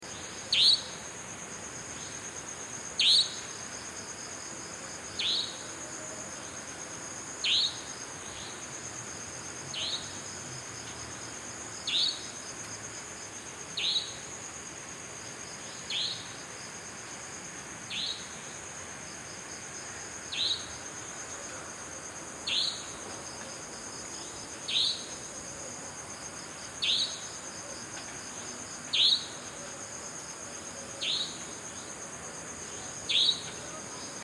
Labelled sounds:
Savanna Nightjar (Caprimulgus affinis)
- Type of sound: song
- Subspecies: affinis
- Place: Sanur, Bali, Indonesia
- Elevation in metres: 2
- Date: 2009-09-20 18:08